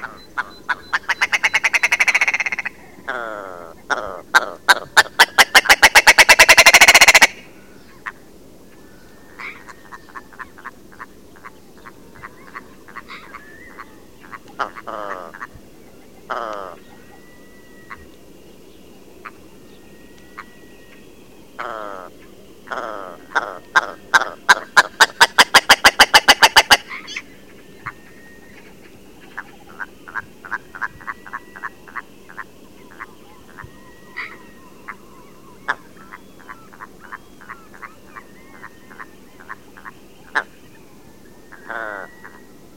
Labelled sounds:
Willow Ptarmigan (Lagopus lagopus)
- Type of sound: song